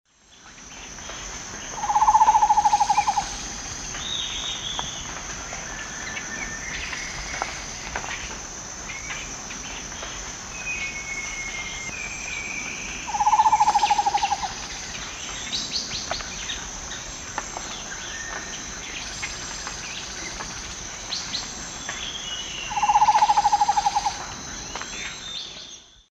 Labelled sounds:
Thrush-like Antpitta (Myrmothera campanisona)
- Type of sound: call
- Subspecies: signata
- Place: Orellana: 'Maxus' road km 37 (27 km SSE Pompeya), Ecuador
- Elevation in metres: 275